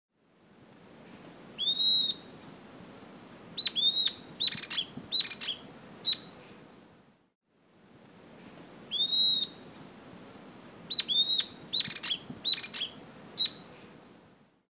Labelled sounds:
Southern Beardless Tyrannulet (Camptostoma obsoletum)
- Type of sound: song
- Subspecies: sclateri
- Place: Reserva Natural La Ceiba (Zapotillo - Loja) Malvas, Ecuador
- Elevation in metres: 260
- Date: 2015-02-20 07:15